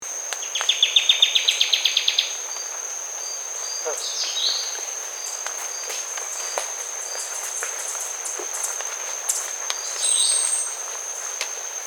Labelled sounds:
Pacific Antwren (Myrmotherula pacifica)
- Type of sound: song
- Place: Rio Silanche, Pedro Vicente Maldonado, Pichincha, Ecuador
- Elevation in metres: 400
- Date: 2008-01-14 08:10